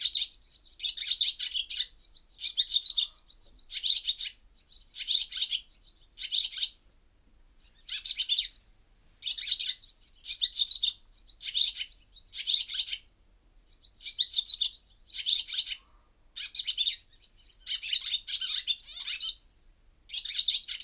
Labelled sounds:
Barn Swallow (Hirundo rustica)
- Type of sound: song